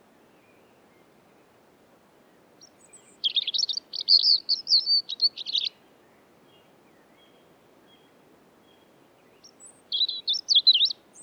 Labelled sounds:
European Robin (Erithacus rubecula)
- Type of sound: song